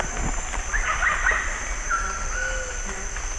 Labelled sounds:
Blue-cheeked Amazon (Amazona dufresniana)
- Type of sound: flight call
- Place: La Barquilla de Fresa Lodge, Las Claritas, Bolivar, Venezuela
- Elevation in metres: 150
- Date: 1994-07-12